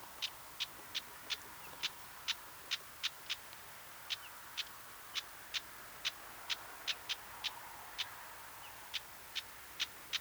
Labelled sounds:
Booted Warbler (Iduna caligata)